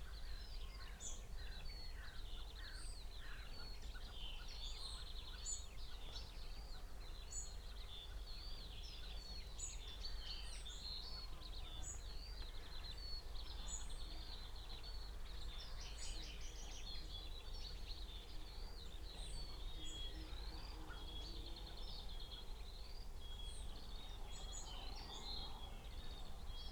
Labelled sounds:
Willow Warbler (Phylloscopus trochilus)